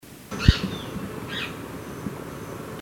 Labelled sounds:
White-breasted Parakeet (Pyrrhura albipectus)
- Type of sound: call, calls
- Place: Zamora-Chinchipe: Chinapinza at 1700 m, Ecuador
- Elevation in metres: 1700
- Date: 1990-09-18